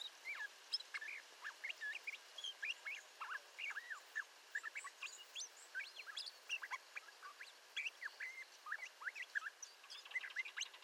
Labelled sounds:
Curve-billed Thrasher (Toxostoma curvirostre)
- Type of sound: whisper song